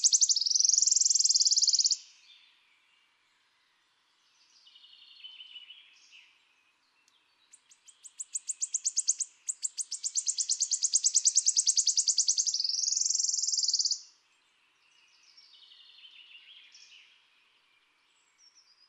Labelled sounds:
Wood Warbler (Phylloscopus sibilatrix)
- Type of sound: song